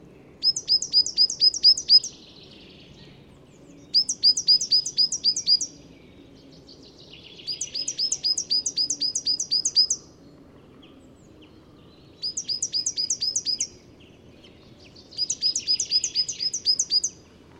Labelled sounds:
Coal Tit (Periparus ater)
- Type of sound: song
- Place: Hirkan, Azerbaijan
- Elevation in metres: 200
- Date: 2012-03-20 07:00